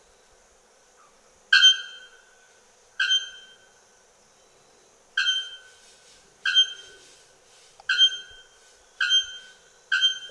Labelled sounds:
Bare-throated Bellbird (Procnias nudicollis)
- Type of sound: song